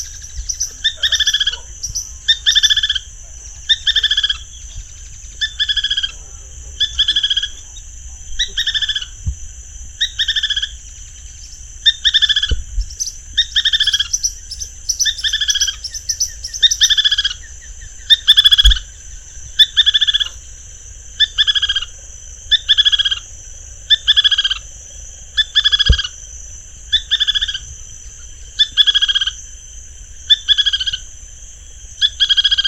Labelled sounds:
Dark-breasted Spinetail (Synallaxis albigularis)
- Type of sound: song